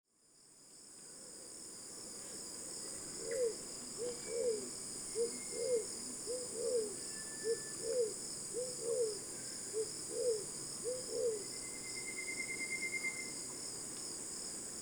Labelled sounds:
Claret-breasted Fruit Dove (Ptilinopus viridis)
- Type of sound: song
- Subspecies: pectoralis
- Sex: male
- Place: Waigeo, Raja Ampat Islands, West Papua, Indonesia
- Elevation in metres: 750
- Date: 2014-12-28 17:30